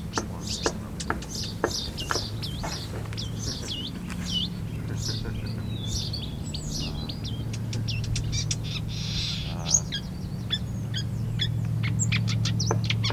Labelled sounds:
Marsh Warbler (Acrocephalus palustris)
- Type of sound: song